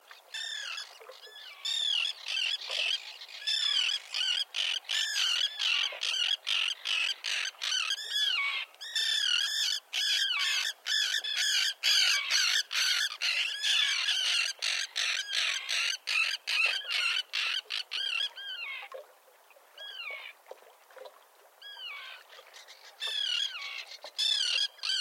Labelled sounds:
Common Tern (Sterna hirundo)
- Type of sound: call, flight call
- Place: Chablais de Cudrefin, VD, Switzerland
- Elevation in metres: 420
- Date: 2017-08-09 19:30
- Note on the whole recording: various calls, mainly in flight